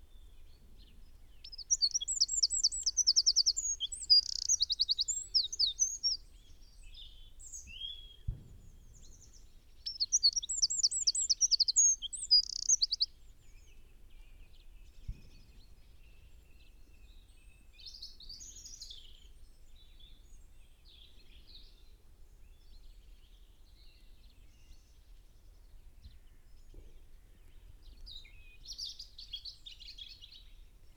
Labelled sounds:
Eurasian Wren (Troglodytes troglodytes)
- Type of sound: song